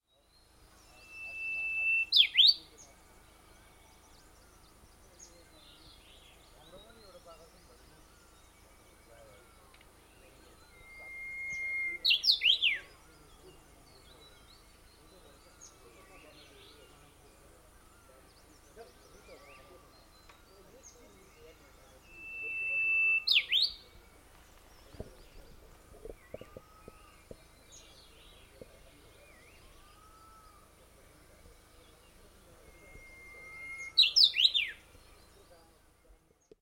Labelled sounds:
Brown-flanked Bush Warbler (Horornis fortipes)
- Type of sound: song
- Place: Bompu Camp Eagles Nest at 1950 m, India
- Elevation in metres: 2200
- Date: 2015-04-03 05:30